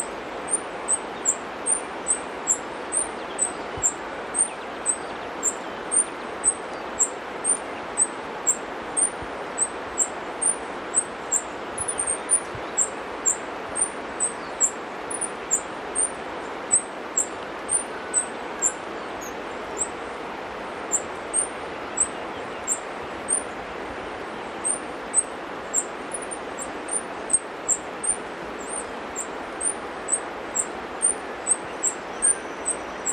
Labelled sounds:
Grey-chinned Hermit (Phaethornis griseogularis)